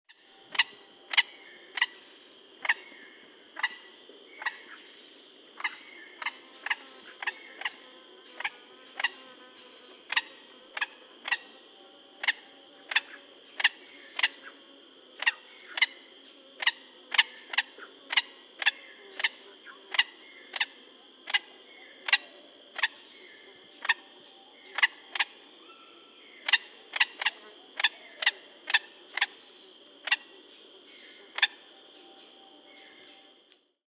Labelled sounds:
Green Oropendola (Psarocolius viridis)
- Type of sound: call
- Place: Mozeskreek area, W Suriname, Suriname
- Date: 2014-03-14